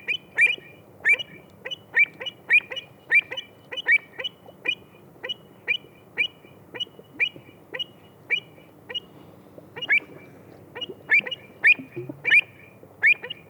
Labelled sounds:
Pied Avocet (Recurvirostra avosetta)
- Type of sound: call